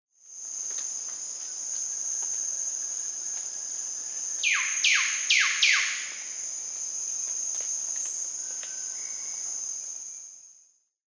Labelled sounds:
Chestnut-backed Jewel-babbler (Ptilorrhoa castanonota)
- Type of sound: call
- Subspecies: saturata
- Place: Gobe ridge, Kikori basin, Southern Highlands Province, Papua New Guinea
- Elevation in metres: 1030
- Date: 2018-02-10 10:30